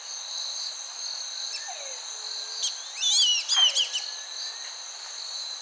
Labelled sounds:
Black-bellied Whistling Duck (Dendrocygna autumnalis)
- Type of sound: flight call
- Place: Mana Dulce, Cundinamarca, Colombia
- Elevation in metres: 380
- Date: 2020-03-31 18:00